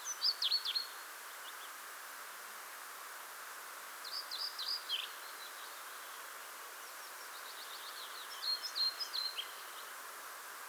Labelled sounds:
Bluethroat (Luscinia svecica)
- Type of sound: song